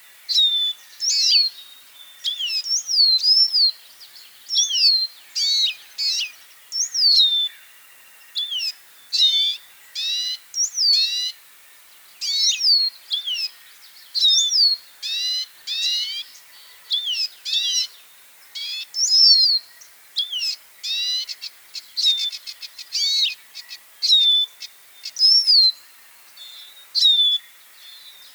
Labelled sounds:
Lesser Goldfinch (Spinus psaltria)
- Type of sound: call